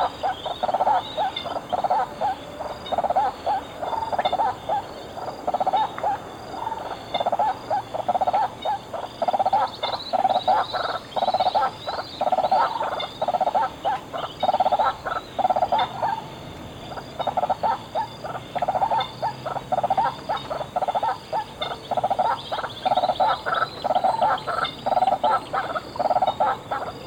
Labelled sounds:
White-breasted Waterhen (Amaurornis phoenicurus)
- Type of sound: song